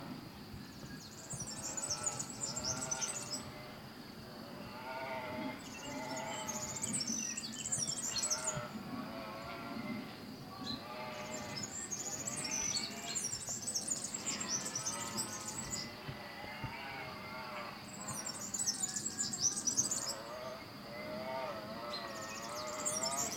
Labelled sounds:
European Serin (Serinus serinus)
- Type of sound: song
- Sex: male
- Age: adult
- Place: Porte-des-Bonnevaux, Isère, Auvergne-Rhône-Alpes, France
- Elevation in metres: 400
- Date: 2021-04-25 09:00